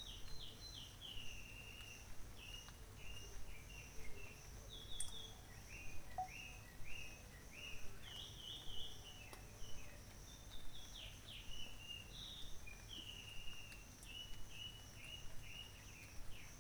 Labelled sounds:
Bearded Scrub Robin (Cercotrichas quadrivirgata)
- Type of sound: song